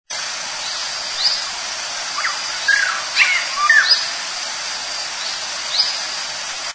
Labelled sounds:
Golden-winged Cacique (Cacicus chrysopterus)
- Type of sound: song
- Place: Parque Nacional Chaco, Chaco, Argentina
- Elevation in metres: 80
- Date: 2006-06-14